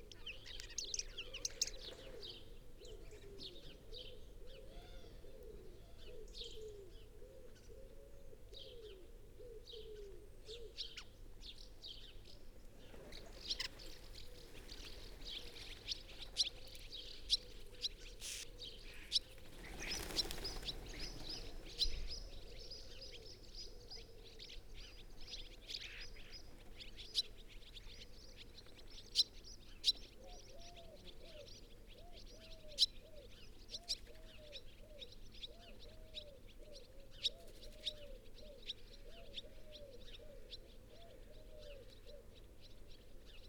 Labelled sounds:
Barn Swallow (Hirundo rustica)
- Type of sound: alarm call, call, flight call
- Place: Ryedale District (near Helperthorpe), North Yorkshire, England, United Kingdom
- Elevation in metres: 80
- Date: 2016-08-28 06:47